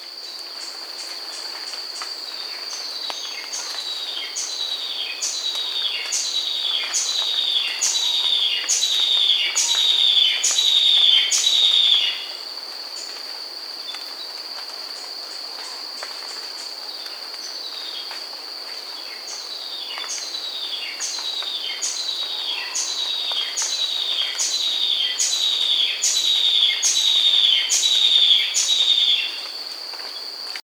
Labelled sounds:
Spotted Jewel-babbler (Ptilorrhoa leucosticta)
- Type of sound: song